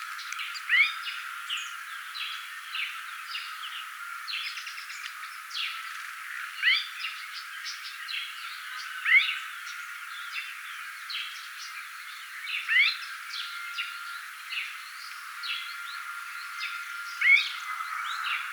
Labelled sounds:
Grey-backed Camaroptera (Camaroptera brevicaudata)
- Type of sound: call
- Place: Naivasha Town (near Naivasha), Naivasha, Nakuru County, Kenya
- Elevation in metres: 1900
- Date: 2022-04-12 06:00